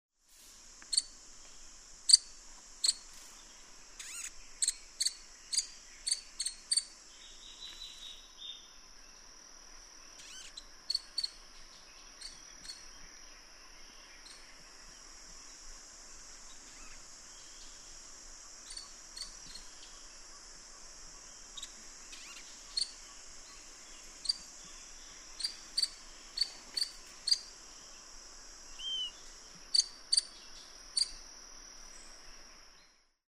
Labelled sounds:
Jameson's Antpecker (Parmoptila jamesoni)